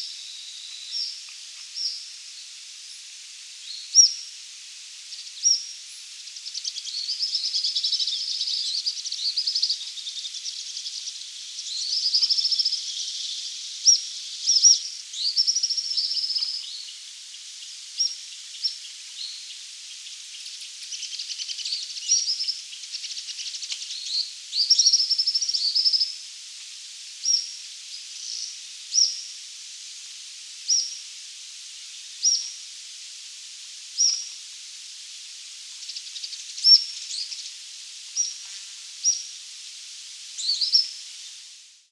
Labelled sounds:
Grey Elaenia (Myiopagis caniceps)
- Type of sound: song